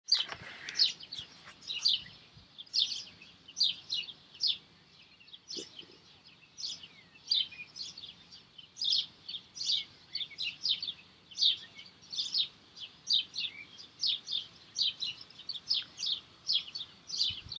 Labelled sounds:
House Sparrow (Passer domesticus)
- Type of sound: song
- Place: Locarno, Locarno, Ticino, Switzerland
- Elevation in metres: 200
- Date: 2017-05-27 09:30